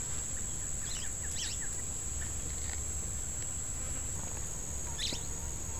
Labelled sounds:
Orange-fronted Yellow Finch (Sicalis columbiana)
- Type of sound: song
- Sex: male
- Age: adult
- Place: Aruanã - GO (near Aruanã), Aruanã, Goiás, Brazil
- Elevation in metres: 260
- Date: 2024-03-22 9:39
- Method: in the hand